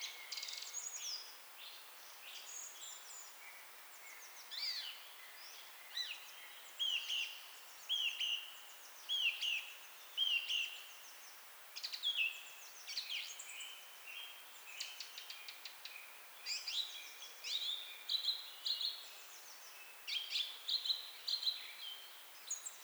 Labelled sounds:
Song Thrush (Turdus philomelos)
- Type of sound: song